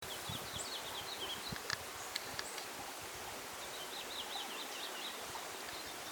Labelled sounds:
Painted Whitestart (Myioborus pictus)
- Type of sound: song
- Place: Hunter Canyon, Cochise County, Arizona, United States
- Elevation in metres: 1900
- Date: 2015-09-07 08:50
- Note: Recording amplified and filtered for clarity